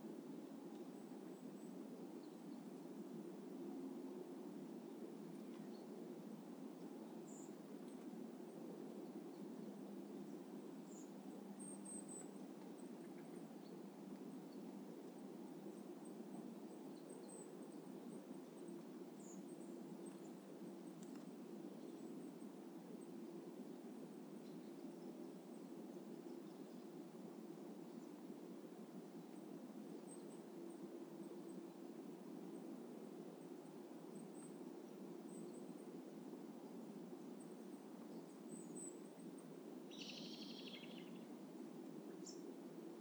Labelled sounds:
Marsh Tit (Poecile palustris)
- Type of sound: call